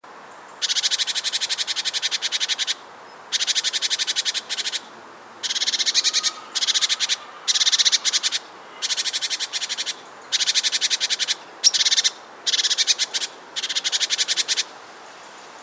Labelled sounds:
Great Tit (Parus major)
- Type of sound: alarm call, call
- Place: D, NW, LEV, Opladen. Imbacher Weg, Garten und Gartenbrachen, Germany
- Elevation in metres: 80
- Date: 2019-10-03 16:11